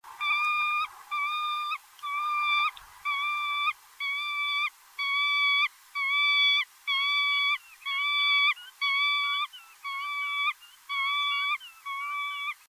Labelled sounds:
Black-tailed Godwit (Limosa limosa)
- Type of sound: alarm call
- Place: Gmina Dąbrówka (near Kuligów), Wołomin County, Masovian Voivodeship, Poland
- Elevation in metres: 80
- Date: 2010-04-26 0:01